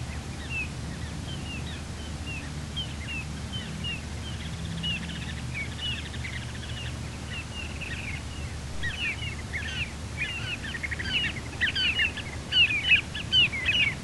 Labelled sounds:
Ruddy Turnstone (Arenaria interpres)
- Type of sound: nocturnal flight call